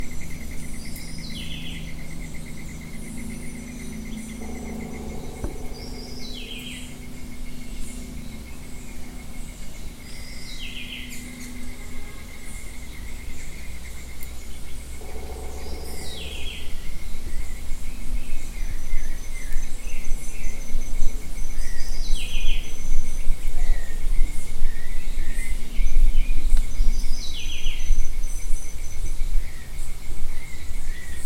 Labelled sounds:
White-breasted Wood Wren (Henicorhina leucosticta)
- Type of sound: song
- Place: Guaduas, Guaduas, Cundinamarca, Colombia
- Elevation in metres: 1000
- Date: 2017-04-05 06:00
- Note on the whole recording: Same individual as XC386214, but performing another song